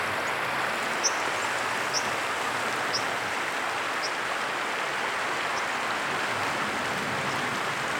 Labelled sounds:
White-throated Dipper (Cinclus cinclus)
- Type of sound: call
- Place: Bessans, Savoie, Auvergne-Rhône-Alpes, France
- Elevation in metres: 1700
- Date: 2015-02-27 15:00